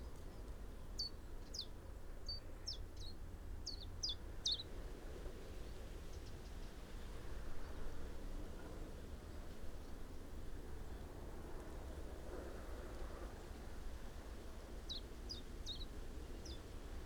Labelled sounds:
Common Chiffchaff (Phylloscopus collybita)